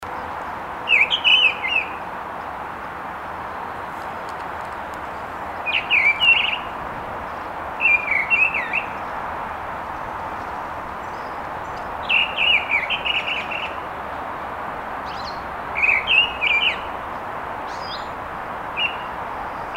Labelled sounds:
Mistle Thrush (Turdus viscivorus)
- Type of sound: song
- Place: Pentland Hills, Edinburgh, Scotland, United Kingdom
- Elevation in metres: 220
- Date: 2013-05-10 09:00